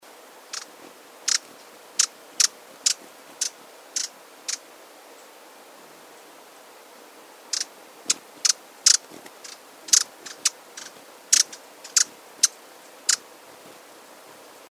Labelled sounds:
Rufous-tailed Hummingbird (Amazilia tzacatl)
- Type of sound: call
- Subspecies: jucunda
- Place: Tandayapa Bird Lodge, Tandayapa Valley, Pichincha, Ecuador
- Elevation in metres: 1750
- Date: 2001-02-11 16:00
- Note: Calls and wing whirs from two individuals